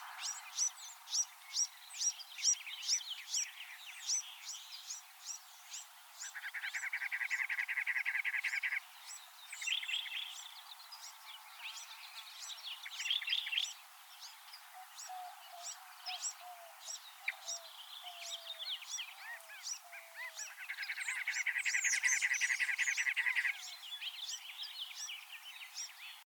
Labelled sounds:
Cactus Wren (Campylorhynchus brunneicapillus)